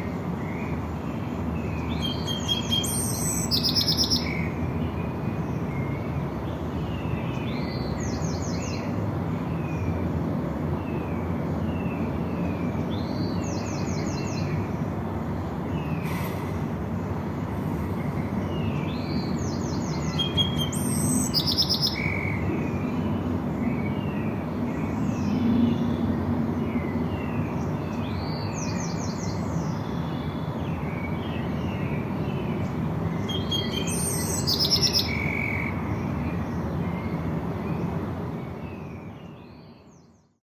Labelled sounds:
Song Sparrow (Melospiza melodia)
- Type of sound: song